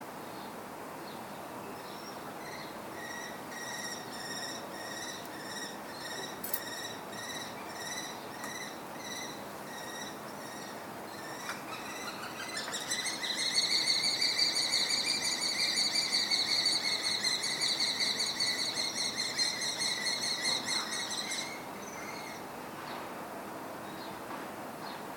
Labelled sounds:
Common Kestrel (Falco tinnunculus)
- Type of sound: call
- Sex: female, male
- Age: adult
- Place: Córdoba, Córdoba, Andalucía, Spain
- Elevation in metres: 130
- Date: 2022-04-08
- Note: Grabación recogida en zona de edificios urbanos. este territorio de cernícalo vulgar lleva varios años ocupado e incluso la pareja suele usar siempre el mismo lugar de anidación